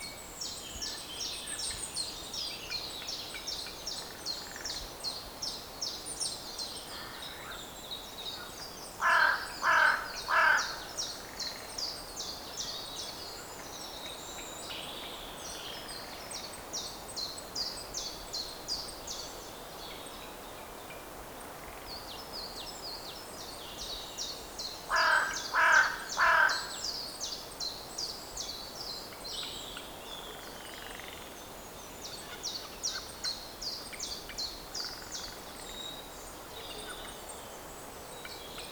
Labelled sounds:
Carrion Crow (Corvus corone)
- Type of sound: call